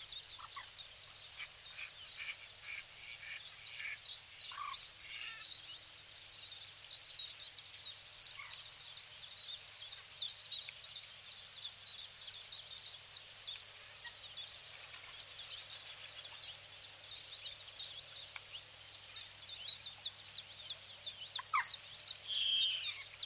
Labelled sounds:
Common Chiffchaff (Phylloscopus collybita)